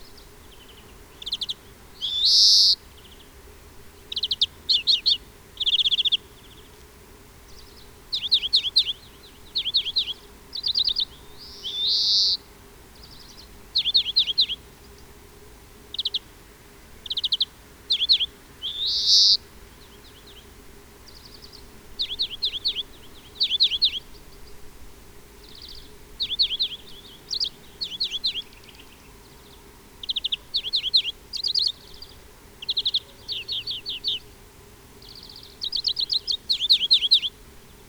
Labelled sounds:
European Greenfinch (Chloris chloris)
- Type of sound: song